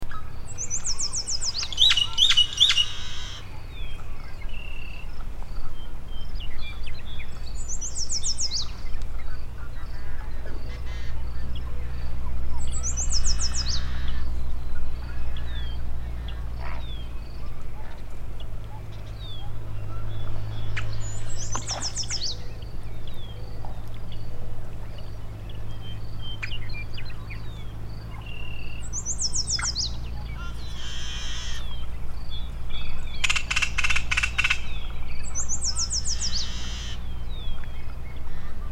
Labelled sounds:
Great-tailed Grackle (Quiscalus mexicanus)
- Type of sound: song
- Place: Fruitgrowers Reservoir, Delta County, Colorado, United States
- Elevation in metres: 1700
- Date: 2014-05-29 08:35
- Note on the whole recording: Bird singing from tree on spit of land just north of road that bisects the reservoir